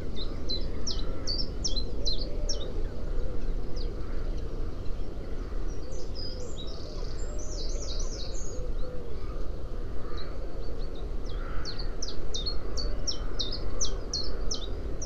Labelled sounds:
Common Chiffchaff (Phylloscopus collybita)